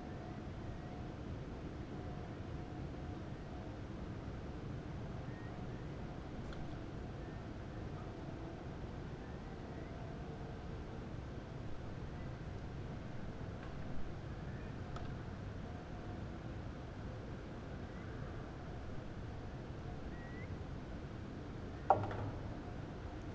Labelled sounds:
Eurasian Curlew (Numenius arquata)
- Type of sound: flight call